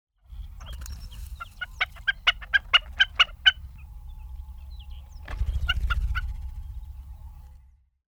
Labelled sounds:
Common Snipe (Gallinago gallinago)
- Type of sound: call
- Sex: male
- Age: adult
- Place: Biebrza and Narew Valley, Poland
- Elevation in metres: 110
- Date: 2020-05-12 06:00